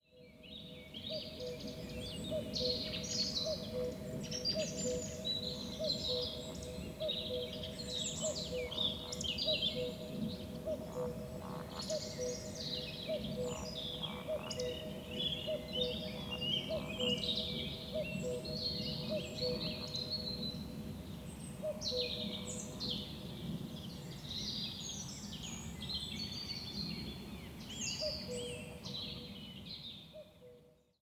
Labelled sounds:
Eurasian Woodcock (Scolopax rusticola)
- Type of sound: song
- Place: Naturpark Stromberg-Heuchelberg, Baden-Württemberg, Germany
- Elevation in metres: 300
- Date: 2021-05-23 21:44